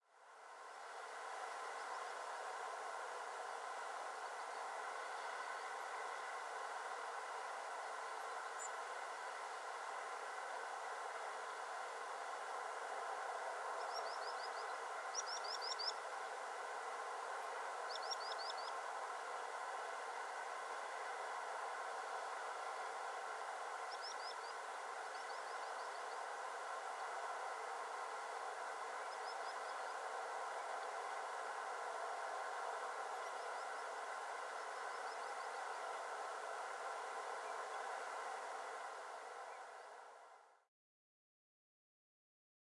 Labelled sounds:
Common Sandpiper (Actitis hypoleucos)
- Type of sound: nocturnal flight call
- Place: Landsort, Nynäshamn Municipality, Stockholms län, Sweden
- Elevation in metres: 10
- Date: 2021-05-08 23:30